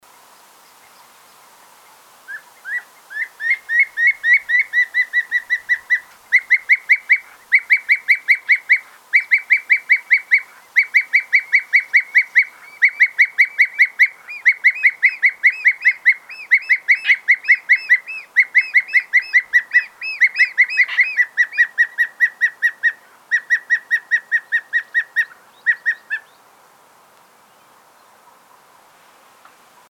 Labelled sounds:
Spotted Thick-knee (Burhinus capensis)
- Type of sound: song
- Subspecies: capensis
- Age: adult
- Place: West Coast National Park, Western Cape, South Africa
- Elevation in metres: 3
- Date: 2019-10-20 16:28